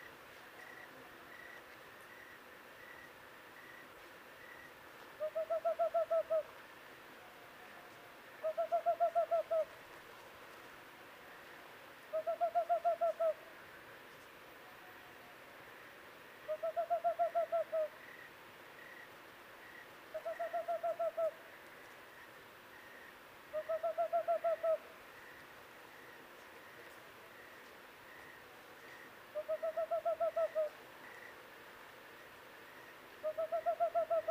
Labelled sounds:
Whiskered Screech Owl (Megascops trichopsis)
- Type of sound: song